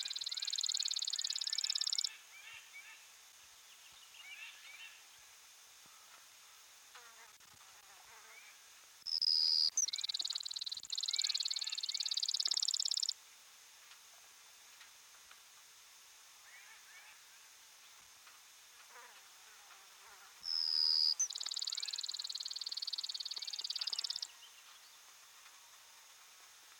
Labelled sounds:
Brewer's Sparrow (Spizella breweri)
- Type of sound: song